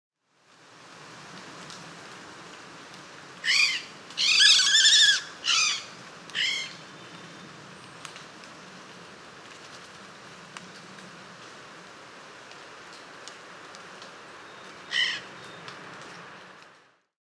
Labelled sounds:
Lidth's Jay (Garrulus lidthi)
- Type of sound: call
- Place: Amami National forest, north part of Amami, Japan
- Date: 2015-05-31 6:30